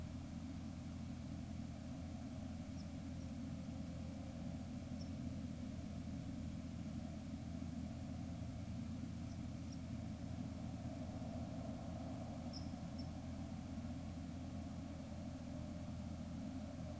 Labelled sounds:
Eurasian Coot (Fulica atra)
- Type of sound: nocturnal flight call
- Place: Orvelte, Midden-Drenthe, Drenthe, Netherlands
- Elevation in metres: 10
- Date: 2024-04-22 23:00